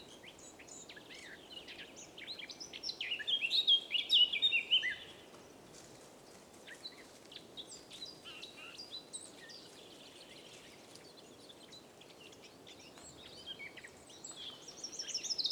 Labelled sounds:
Common Chaffinch (Fringilla coelebs)
- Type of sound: song